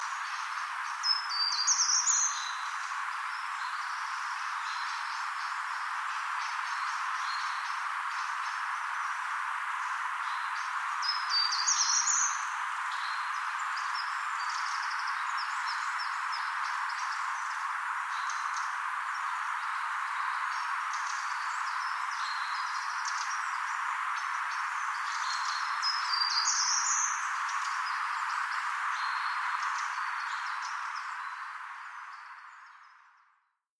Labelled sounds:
Short-toed Treecreeper (Certhia brachydactyla)
- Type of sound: song
- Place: Cudrefin, Broye-Vully, Vaud, Switzerland
- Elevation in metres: 440
- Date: 2016-02-02 08:30